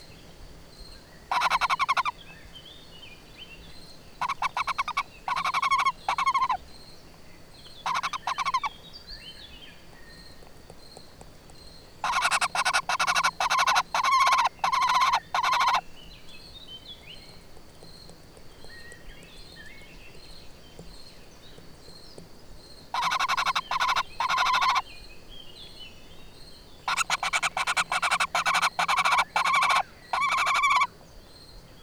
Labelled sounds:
Middle Spotted Woodpecker (Dendrocoptes medius)
- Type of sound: call